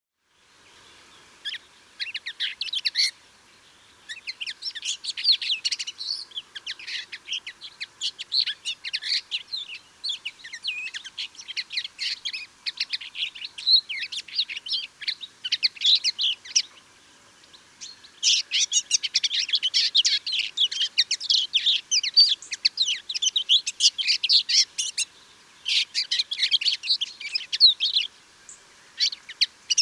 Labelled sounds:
Common Linnet (Linaria cannabina)
- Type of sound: song
- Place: Ossenisse, Hulst, Zeeland, Netherlands
- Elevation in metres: 0
- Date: 2020-11-28 10:00